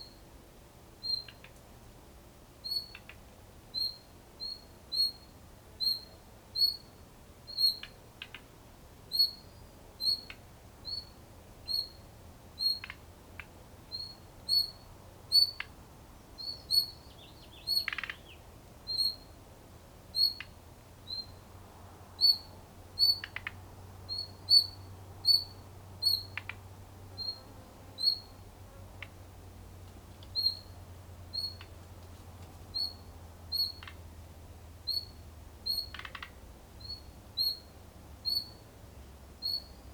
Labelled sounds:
Thrush Nightingale (Luscinia luscinia)
- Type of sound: alarm call